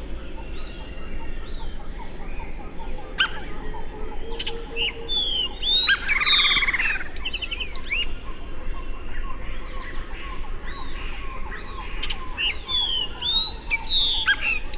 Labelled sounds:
Epaulet Oriole (Icterus cayanensis)
- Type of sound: song